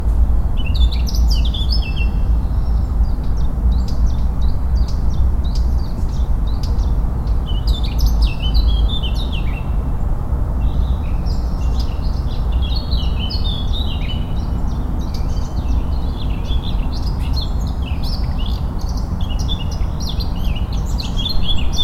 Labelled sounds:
Eurasian Blackcap (Sylvia atricapilla)
- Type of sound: call, song
- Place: Dziki Park Angielski na Gocławiu (near Warszawa), Warszawa, Mazowieckie, Poland
- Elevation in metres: 80
- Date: 2021-05-14 06:00